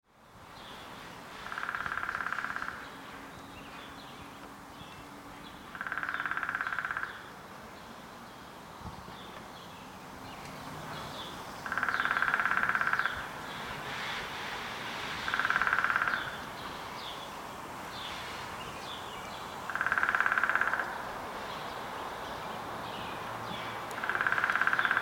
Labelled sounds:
Downy Woodpecker (Dryobates pubescens)
- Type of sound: drumming
- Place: Sidney, Capital, British Columbia, Canada
- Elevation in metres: 10
- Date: 2014-04-12 10:00